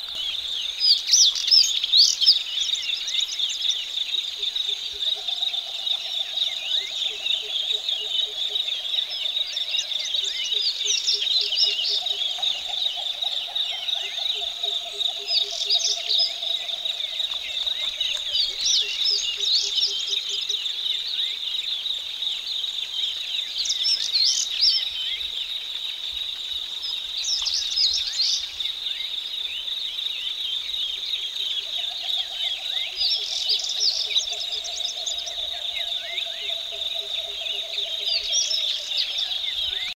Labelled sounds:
Madagascar Stonechat (Saxicola sibilla)
- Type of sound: song